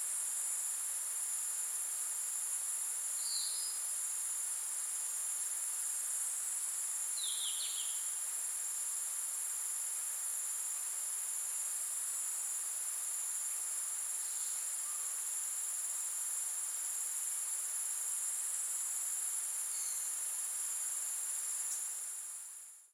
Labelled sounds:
Blue-rumped Parrot (Psittinus cyanurus)